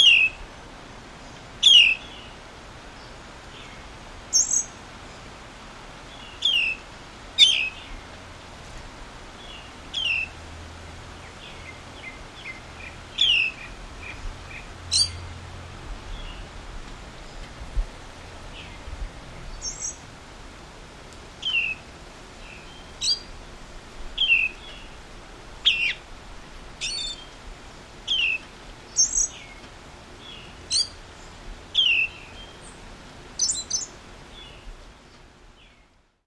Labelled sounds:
Red-legged Thrush (Turdus plumbeus)
- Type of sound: song